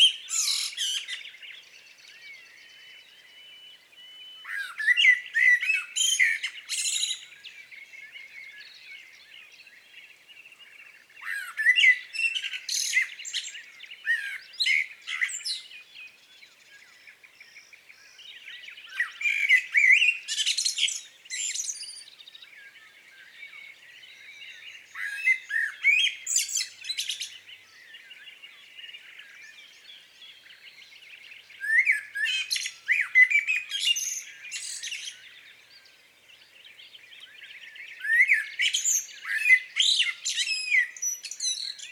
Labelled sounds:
Common Blackbird (Turdus merula)
- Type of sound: song